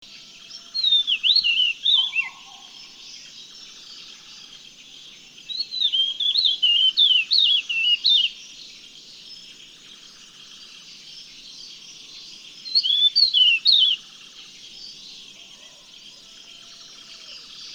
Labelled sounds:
Malagasy White-eye (Zosterops maderaspatanus)
- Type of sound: song
- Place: Moramanga, Toamasina, Madagascar
- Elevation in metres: 950
- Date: 2010-11-22 06:30